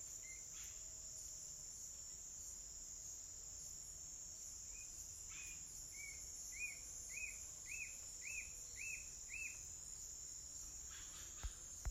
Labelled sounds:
Brown Nunlet (Nonnula brunnea)
- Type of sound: song